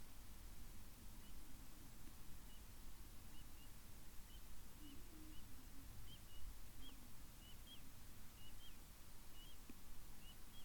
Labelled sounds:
Little Ringed Plover (Charadrius dubius)
- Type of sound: nocturnal flight call
- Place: Great Britain (near Kintore), Aberdeenshire, Scotland, United Kingdom
- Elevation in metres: 60
- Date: 2020-07-07 23:14
- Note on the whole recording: Nighttime recording Tascam DR-05X recorder